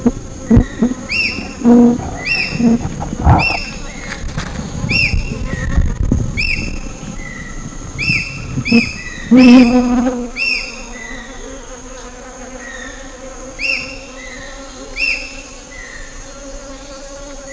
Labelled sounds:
Ornate Hawk-Eagle (Spizaetus ornatus)
- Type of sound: call
- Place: Noel Kempff Mercado National Park, Los Fierros, Bolivia
- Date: 2002-11-04 09:00